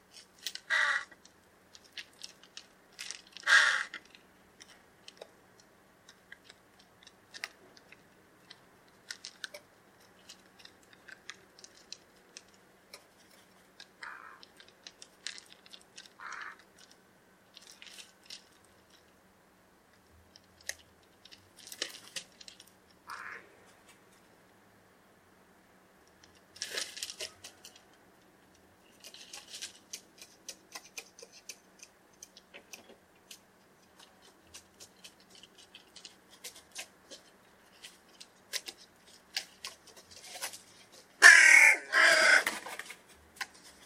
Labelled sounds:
Hooded Crow (Corvus cornix)
- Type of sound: alarm call, subsong
- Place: Berlin-Kreuzberg, Germany
- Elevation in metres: 40
- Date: 2022-08-17 08:07